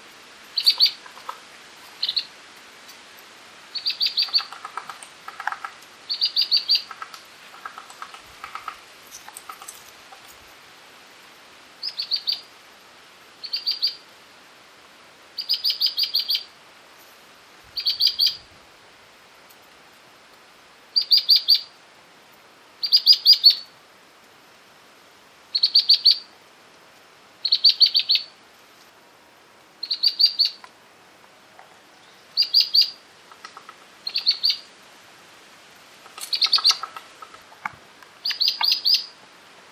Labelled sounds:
Ochre-cheeked Spinetail (Synallaxis scutata)
- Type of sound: call, song
- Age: adult
- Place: Goiânia, Goiás, Fazenda Lageado, Brazil
- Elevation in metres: 900
- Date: 2021-07-01 11:25